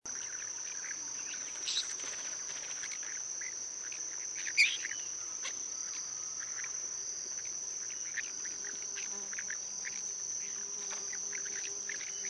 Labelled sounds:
Blaze-winged Parakeet (Pyrrhura devillei)
- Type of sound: call
- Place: Aquidauana, MS. Fazenda Aguapé, Brazil
- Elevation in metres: 130
- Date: 2004-07-16 07:16
- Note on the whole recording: Rough pasture, with many low bacuri palms, beside gallery woodland along a lake - occasional calls by one of a group of six birds in a bare tree - the other birds remained silent